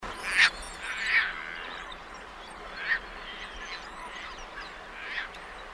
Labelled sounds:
Caspian Tern (Hydroprogne caspia)
- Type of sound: flight call
- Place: Morjim Beach, North Goa, Goa, India
- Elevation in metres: 0
- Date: 2015-10-04 10:00